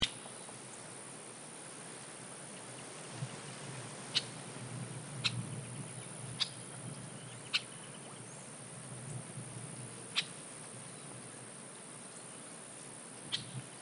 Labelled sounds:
Scarlet-headed Blackbird (Amblyramphus holosericeus)
- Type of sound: call
- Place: Pantanal Wildlife Center, MT, Brazil
- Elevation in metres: 110
- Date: 2011-08-31 11:55
- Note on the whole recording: 'chak' calls. Wind noise filtered below 100 Hz. Pair of birds were perched on reeds in a roadside wetland. Habitat is tropical deciduous woodland in dry season